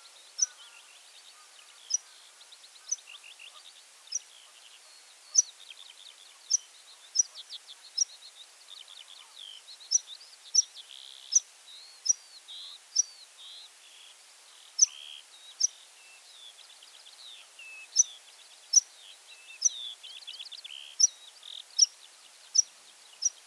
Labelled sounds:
Meadow Pipit (Anthus pratensis)